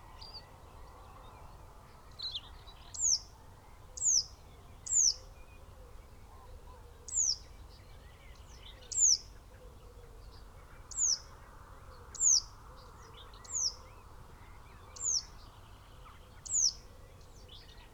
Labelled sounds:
Western Yellow Wagtail (Motacilla flava)